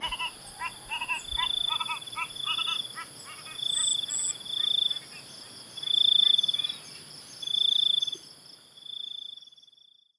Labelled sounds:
Cotton Pygmy Goose (Nettapus coromandelianus)
- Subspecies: coromandelianus
- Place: Nong Pen, Vientiane Prefecture, Laos
- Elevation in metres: 170
- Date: 2020-09-13 07:00
- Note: 2 males and 3 females passing by in flight, seemingly males chasing the females; behaviour observed several times that morning